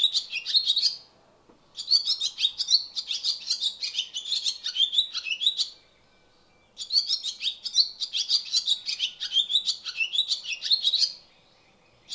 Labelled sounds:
Barn Swallow (Hirundo rustica)
- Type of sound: song